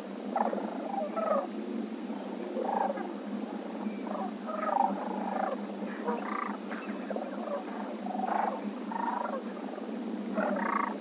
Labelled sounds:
Sandhill Crane (Antigone canadensis)
- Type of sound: call